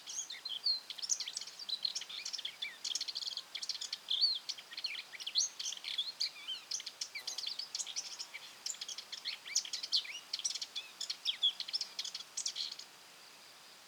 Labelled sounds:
Eastern Subalpine Warbler (Curruca cantillans)